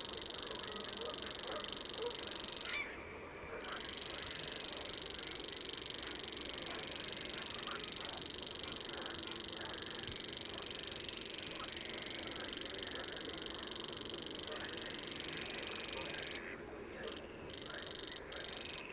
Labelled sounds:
Common Grasshopper Warbler (Locustella naevia)
- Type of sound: song